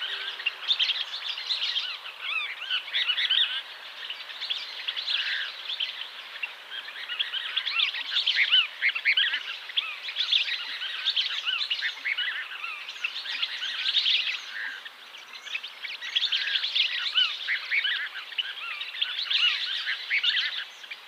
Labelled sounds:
Cassin's Kingbird (Tyrannus vociferans)
- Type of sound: dawn song